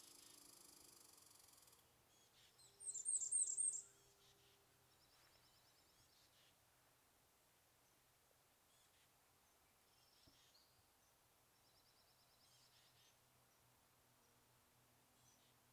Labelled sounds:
Blackburnian Warbler (Setophaga fusca)
- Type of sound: song